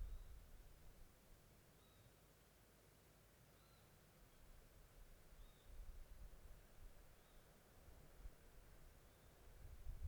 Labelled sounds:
Northern Lapwing (Vanellus vanellus)
- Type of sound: nocturnal flight call